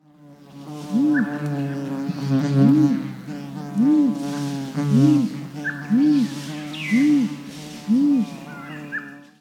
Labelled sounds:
Black-banded Fruit Dove (Ptilinopus alligator)
- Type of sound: call
- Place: Kakadu National Park (near Kakadu), Northern Territory, Australia
- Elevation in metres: 20
- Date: 2012-10-19 07:30